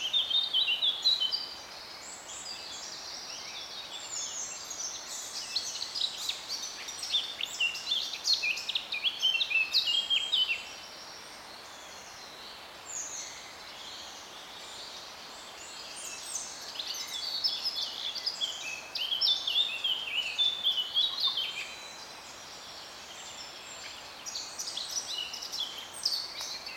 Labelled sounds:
Eurasian Blackcap (Sylvia atricapilla)
- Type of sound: song